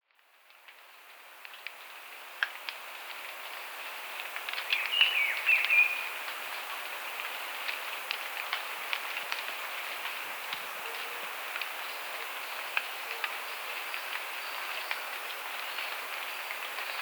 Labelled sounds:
Rufous-browed Peppershrike (Cyclarhis gujanensis)
- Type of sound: song
- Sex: male
- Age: adult
- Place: PN La Amistad, Las Nubes Ranger Station, Panama
- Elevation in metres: 2200
- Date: 2023-12-07 09:42
- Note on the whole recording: during the rain